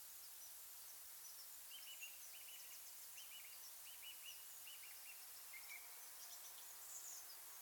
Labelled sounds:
Song Thrush (Turdus philomelos)
- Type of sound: song
- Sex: male
- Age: adult
- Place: Charchilla, Jura, Bourgogne-Franche-Comté, France
- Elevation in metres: 550
- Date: 2021-02-23 09:30
- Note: Audiomoth 1.2